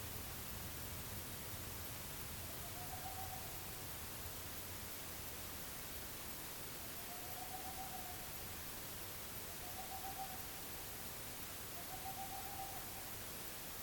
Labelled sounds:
Boreal Owl (Aegolius funereus)